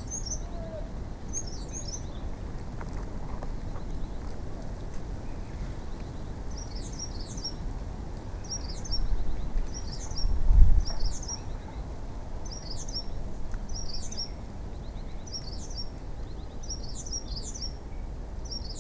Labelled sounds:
Fire-capped Tit (Cephalopyrus flammiceps)
- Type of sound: song